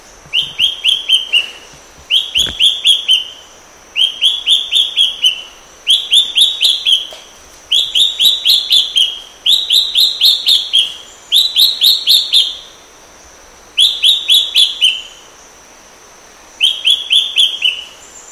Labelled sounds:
Philippine Hawk-Cuckoo (Hierococcyx pectoralis)
- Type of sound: song
- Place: Mount Kitanglad, Mindanao, Philippines
- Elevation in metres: 2500
- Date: 2015-01-21 11:30